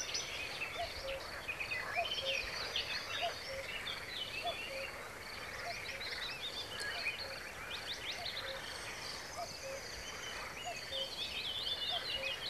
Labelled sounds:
Common Nightingale (Luscinia megarhynchos)
- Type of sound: song